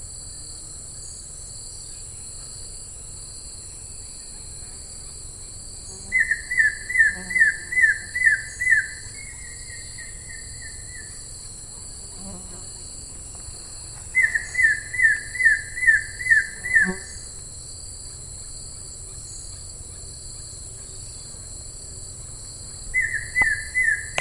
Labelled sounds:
Goeldi's Antbird (Percnostola goeldii)
- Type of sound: song